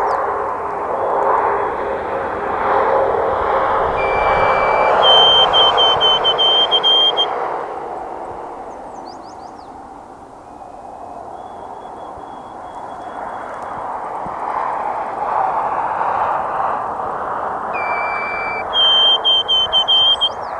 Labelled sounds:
White-throated Sparrow (Zonotrichia albicollis)
- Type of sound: song